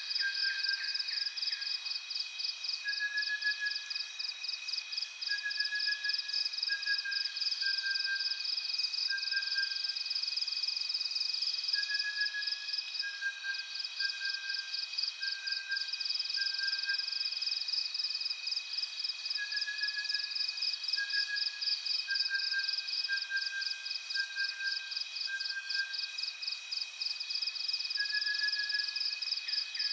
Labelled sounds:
Golden Babbler (Cyanoderma chrysaeum)
- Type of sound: song